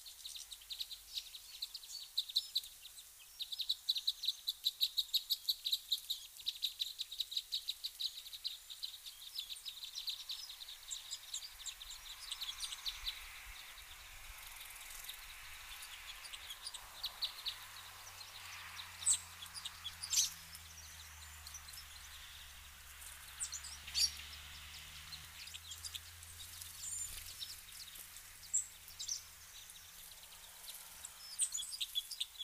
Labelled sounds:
Red Crossbill (Loxia curvirostra)